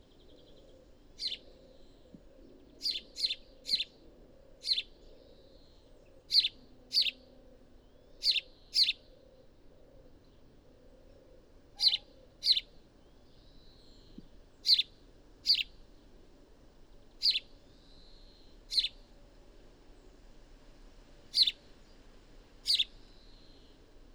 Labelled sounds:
House Sparrow (Passer domesticus)
- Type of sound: song
- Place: Pleugriffet, Morbihan, Bretagne, France
- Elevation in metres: 110
- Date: 2017-07-28 12:37